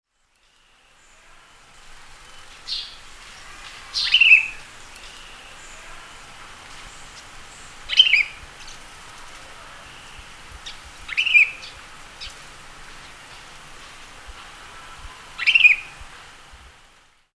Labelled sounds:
Sooty-headed Bulbul (Pycnonotus aurigaster)
- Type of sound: call
- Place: Indonesia Manado, Sulawesi, Indonesia
- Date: 2006-09-25